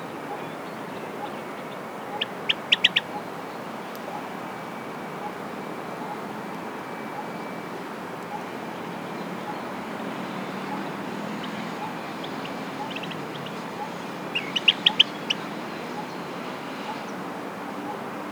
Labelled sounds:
Blue-tailed Bee-eater (Merops philippinus)
- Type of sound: call
- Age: adult
- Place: eBird hotspot: Rama IX Park (Suan Luang Rama IX), Thailand
- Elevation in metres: 0
- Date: 2024-02-25 16:00